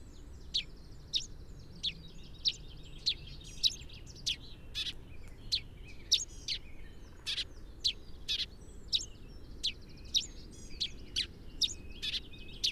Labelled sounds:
Eurasian Tree Sparrow (Passer montanus)
- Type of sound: call